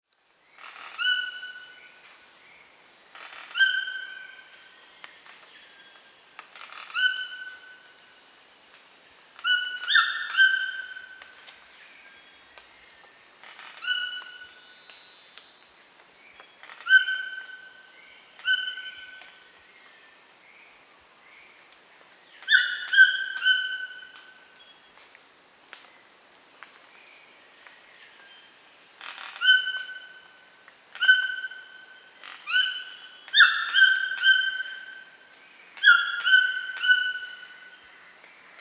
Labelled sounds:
White-throated Toucan (Ramphastos tucanus)
- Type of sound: call
- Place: Régina, montagne tortue, French Guiana
- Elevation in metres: 50
- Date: 2010-09-08